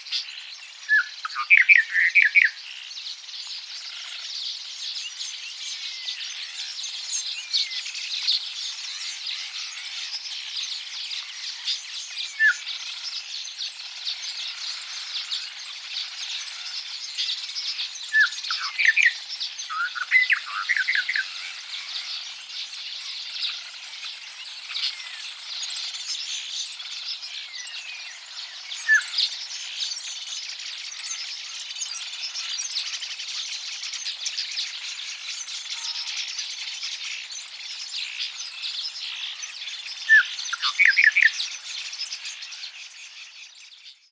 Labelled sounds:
Lesser Swamp Warbler (Acrocephalus gracilirostris)
- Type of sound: song